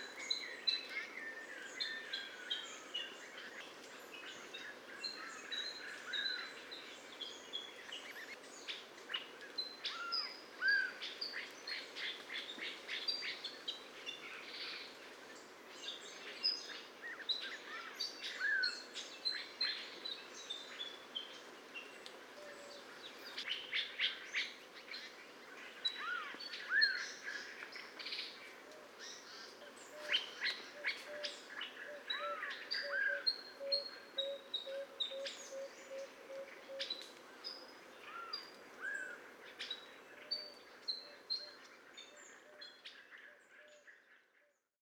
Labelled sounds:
Baumann's Olive Greenbul (Phyllastrephus baumanni)
- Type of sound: song